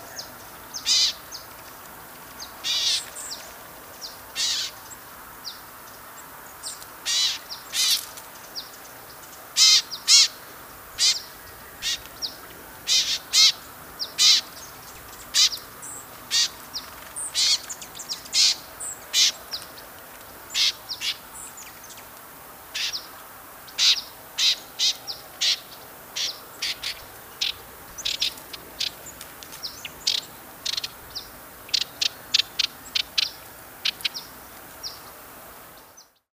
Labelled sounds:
House Wren (Troglodytes aedon)
- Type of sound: call